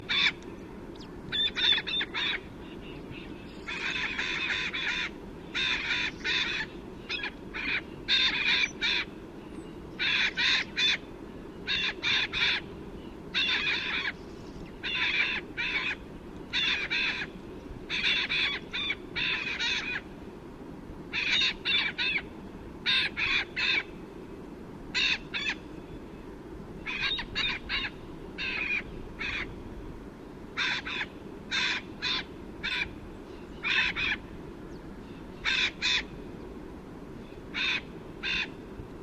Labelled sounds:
Golden-plumed Parakeet (Leptosittaca branickii)
- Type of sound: song
- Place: Salamina, Caldas, Colombia
- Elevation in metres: 3100
- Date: 2016-08-28 06:30